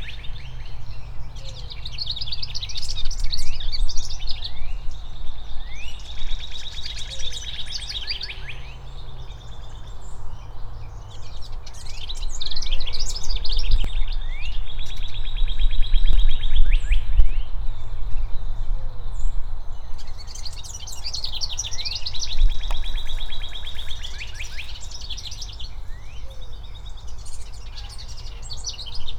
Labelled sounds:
House Wren (Troglodytes aedon)
- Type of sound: song